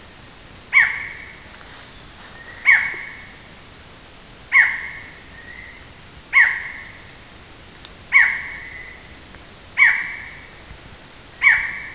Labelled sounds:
Barred Forest Falcon (Micrastur ruficollis)
- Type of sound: call
- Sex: male
- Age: adult
- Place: Marcala, Departamento de La Paz, Honduras
- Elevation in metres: 1800
- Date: 2019-06-22 07:00